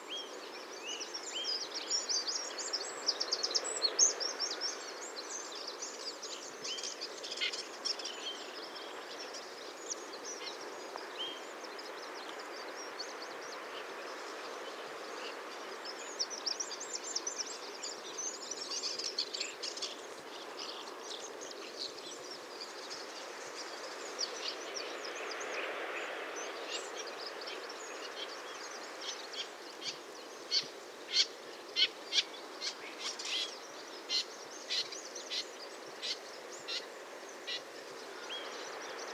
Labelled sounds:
Sedge Warbler (Acrocephalus schoenobaenus)
- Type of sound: call